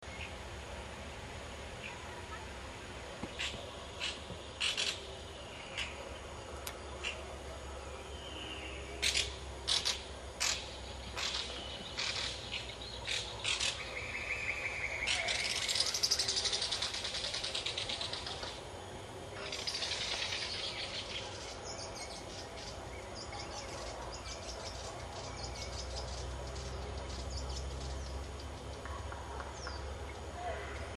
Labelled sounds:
Amazon Kingfisher (Chloroceryle amazona)
- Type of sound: call, flight song
- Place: Minas, Uruguay
- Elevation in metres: 00
- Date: 2006-10-11 19:40